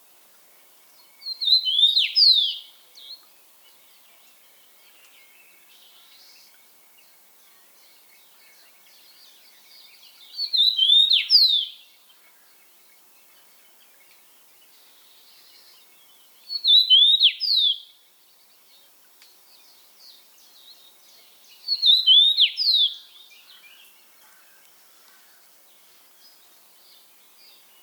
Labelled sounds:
Common Rosefinch (Carpodacus erythrinus)
- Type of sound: song, antiphony song
- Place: Murnauer Moos, Ramsach W Ähndl, near Murnau am Staffelsee, Garmisch-Partenkirchen, Oberbayern, Bayern, Germany
- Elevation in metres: 600
- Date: 2014-06-09 06:22